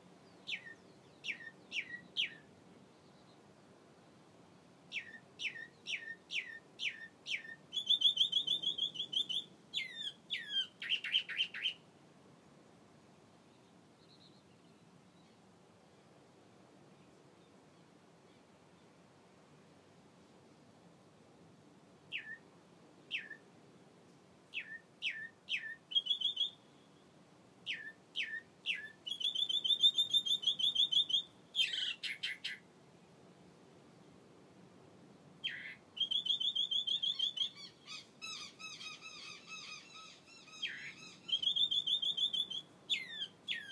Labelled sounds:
Chalk-browed Mockingbird (Mimus saturninus)
- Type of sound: song